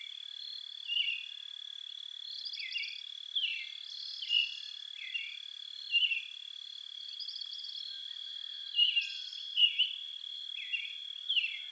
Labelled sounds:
Summer Tanager (Piranga rubra)
- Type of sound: song